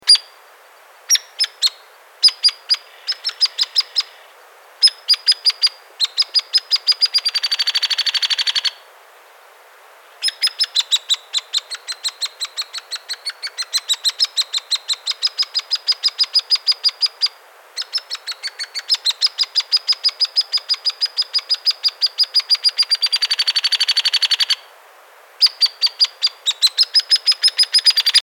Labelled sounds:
Hairy Woodpecker (Leuconotopicus villosus)
- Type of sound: call
- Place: Jackson County, Colorado, United States
- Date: 2007-06-26 09:20